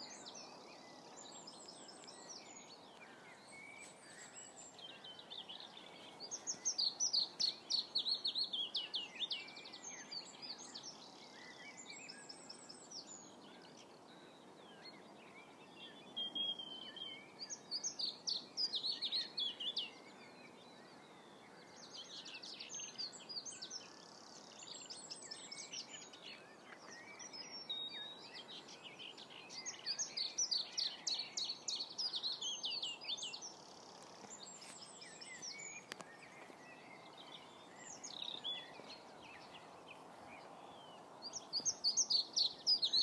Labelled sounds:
Willow Warbler (Phylloscopus trochilus)